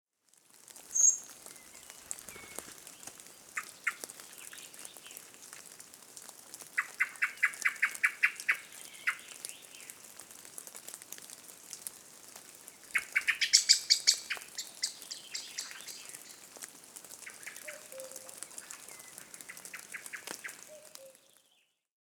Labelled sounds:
Common Blackbird (Turdus merula)
- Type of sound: call, flight call
- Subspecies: aterrimus
- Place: Khakestar, Razavi Khorasan Province, Iran
- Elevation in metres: 2000
- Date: 2022-05-02 19:15